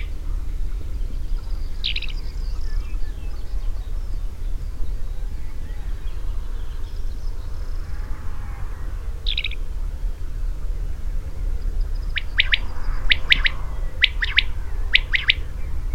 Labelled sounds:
Common Quail (Coturnix coturnix)
- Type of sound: call